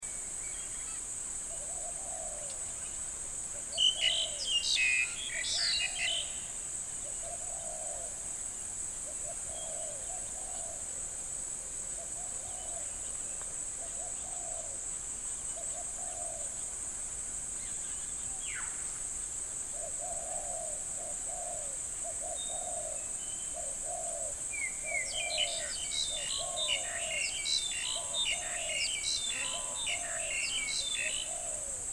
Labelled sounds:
Black-collared Starling (Gracupica nigricollis)
- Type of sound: call
- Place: Sorng Rokavorn Community Forest, Oddar Meanchey Province, Cambodia
- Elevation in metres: 50
- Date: 2010-11-22 07:15